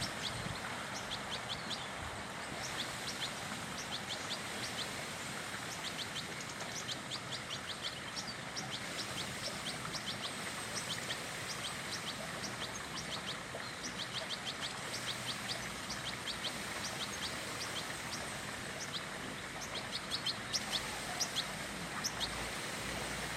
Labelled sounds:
European Goldfinch (Carduelis carduelis)
- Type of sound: begging call